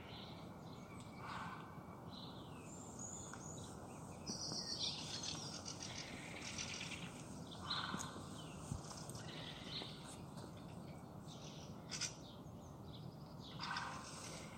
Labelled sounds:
Great Spotted Woodpecker (Dendrocopos major)
- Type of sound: drumming